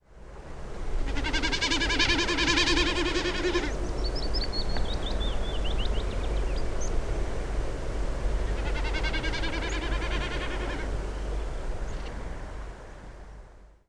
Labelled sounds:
Common Snipe (Gallinago gallinago)
- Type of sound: flight call, song
- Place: Dønna, Nordland, Norway
- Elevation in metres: 240
- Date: 2015-05-19 19:30